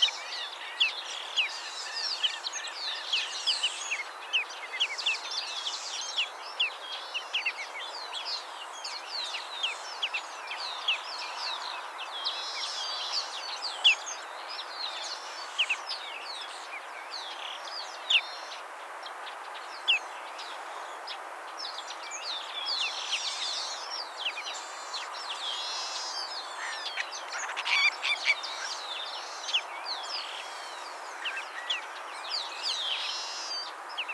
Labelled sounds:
Lesser Yellowlegs (Tringa flavipes)